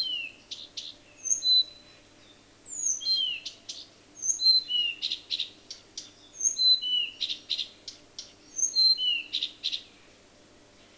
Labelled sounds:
Blyth's Reed Warbler (Acrocephalus dumetorum)